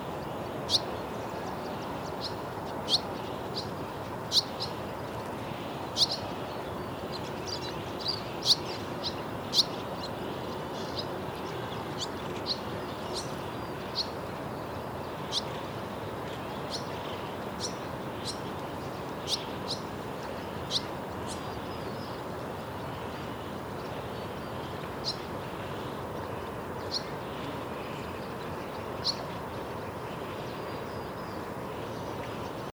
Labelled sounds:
Barn Swallow (Hirundo rustica)